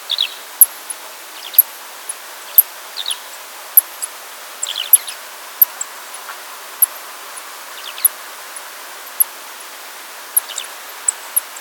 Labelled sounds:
Eurasian Skylark (Alauda arvensis)
- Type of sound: nocturnal flight call